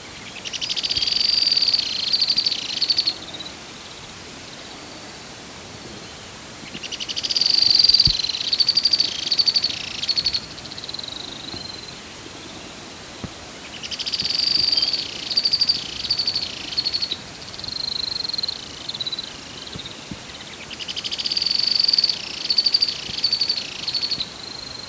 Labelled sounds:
Rusty-vented Canastero (Asthenes dorbignyi)
- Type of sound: dawnsong